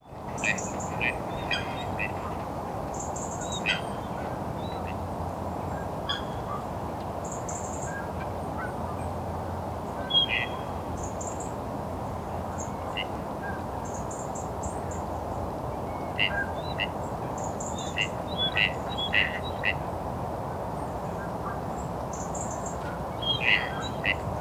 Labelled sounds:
Gadwall (Mareca strepera)
- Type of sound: call
- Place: Combe Country park, Coventry, West Midlands, England, United Kingdom
- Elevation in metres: 80
- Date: 2020-10-15 17:47
- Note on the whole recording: A flock of several birds, 50 m away